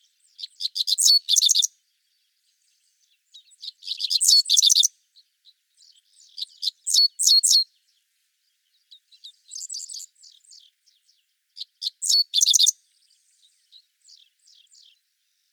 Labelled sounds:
Dickcissel (Spiza americana)
- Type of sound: song